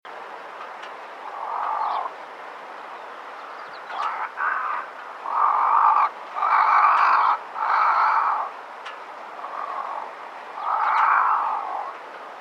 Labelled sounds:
Cape Crow (Corvus capensis)
- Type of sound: call
- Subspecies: capensis
- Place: De Hoop Nature Reserve, South Africa
- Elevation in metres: 100
- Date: 2010-07-23 16:23